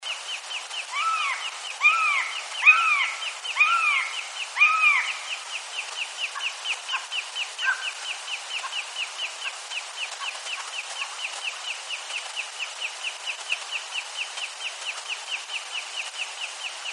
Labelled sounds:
Canada Jay (Perisoreus canadensis)
- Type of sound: call
- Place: Birch Creek, Alaska, United States
- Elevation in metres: 420
- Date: 2013-07-06 22:04